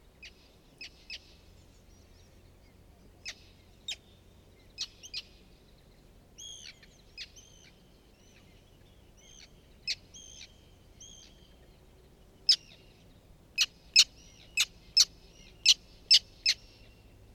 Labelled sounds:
Arctic Tern (Sterna paradisaea)